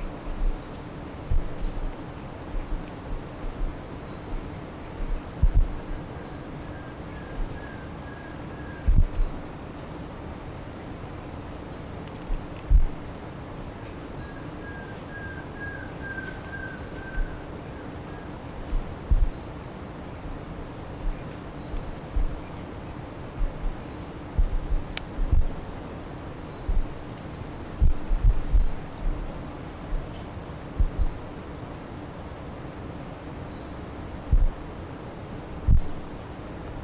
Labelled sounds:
Gorgeted Wood Quail (Odontophorus strophium)